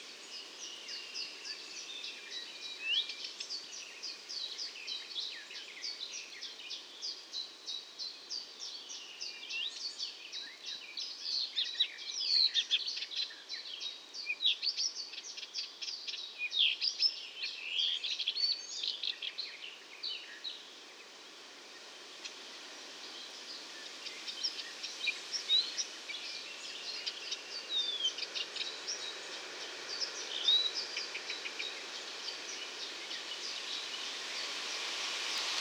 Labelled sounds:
Blyth's Reed Warbler (Acrocephalus dumetorum)
- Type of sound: song
- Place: Tähtvere Parish, Tartu maakond, Estonia
- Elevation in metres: 30
- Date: 2020-07-05 22:00